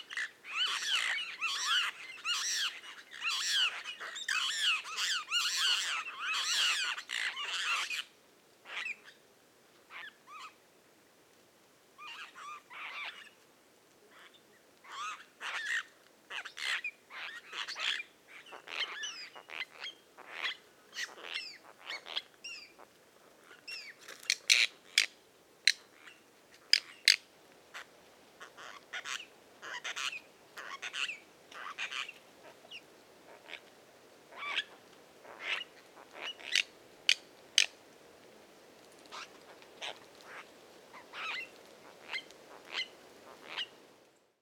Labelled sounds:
Apostlebird (Struthidea cinerea)
- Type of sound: call